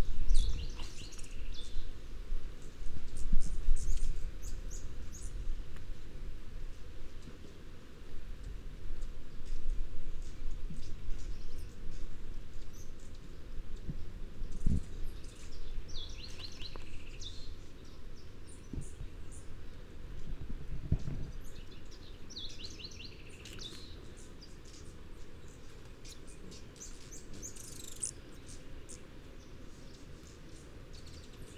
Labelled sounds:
Ruby-topaz Hummingbird (Chrysolampis mosquitus)